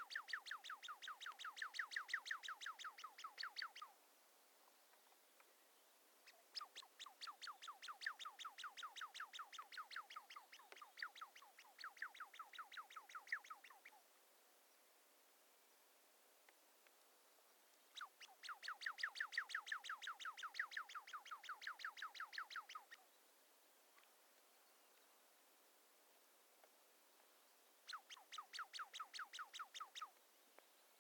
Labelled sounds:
Common Shelduck (Tadorna tadorna)
- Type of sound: call